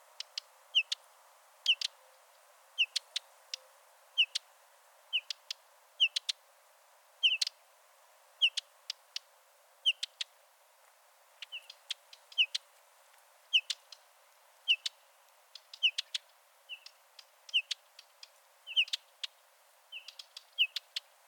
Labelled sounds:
Whinchat (Saxicola rubetra)
- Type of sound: alarm call
- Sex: female
- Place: Grövelsjön, Sweden
- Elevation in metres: 800
- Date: 2014-07-03 19:45
- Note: Female moving around in the birch wood, worried by my presence